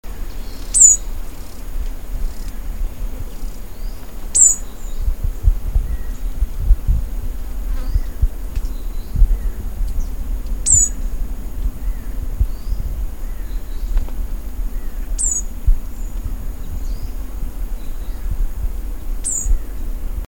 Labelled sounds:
White-rimmed Warbler (Myiothlypis leucoblephara)
- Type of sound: call, pist call
- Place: PROCOSARA, PN San Rafael, Paraguay
- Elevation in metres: 300
- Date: 2007-03-29